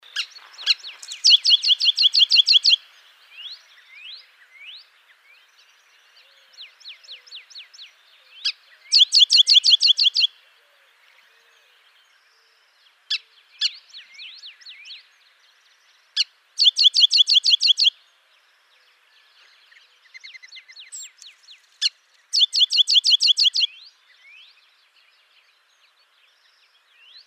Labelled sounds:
Canyon Towhee (Melozone fusca)
- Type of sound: song
- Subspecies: mesoleuca
- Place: Portal, Arizona, United States
- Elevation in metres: 1400
- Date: 2015-04-25 05:20
- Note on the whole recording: singing from the top of an agave stalk, flew down at the end, countersinging to No 1; on this date, this is individual no 2; call note starts songs